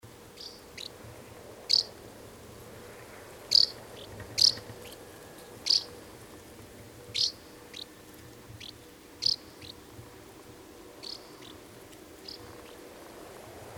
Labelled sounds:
Common House Martin (Delichon urbicum)
- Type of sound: flight call
- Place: Bellaguarda, Les Garrigues, Catalunya, Spain
- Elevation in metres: 650
- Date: 2023-08-13 08:00